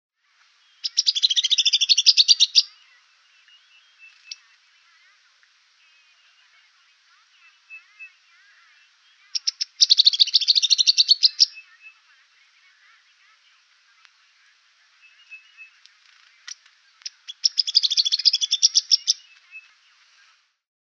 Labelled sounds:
White-throated Tyrannulet (Mecocerculus leucophrys)
- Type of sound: call
- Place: Santa Marta Lorenzo road, Magdalena, Colombia
- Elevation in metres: 500
- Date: 1994-01-03 08:30
- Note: ID certainty 100%. (Archiv. tape 24 side A track 42 seq. A)